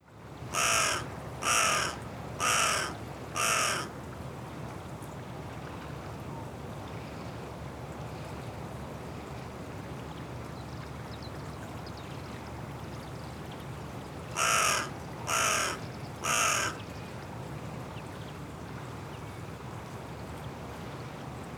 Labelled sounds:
Hooded Crow (Corvus cornix)
- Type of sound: flight call
- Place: Yumurtalık Lagünleri Milli Parkı (Halep çamı ormanı), Adana, Turkey
- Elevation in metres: 0
- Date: 2020-12-14 10:00